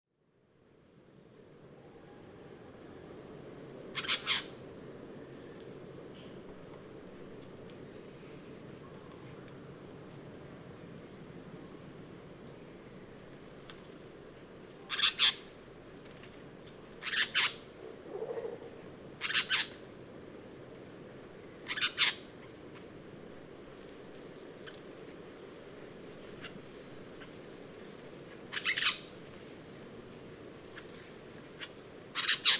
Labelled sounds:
Rarotonga Monarch (Pomarea dimidiata)
- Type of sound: call
- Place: Tengatangi, Atiu, Cook Islands, New Zealand
- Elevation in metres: 20
- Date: 2012-07-30 14:14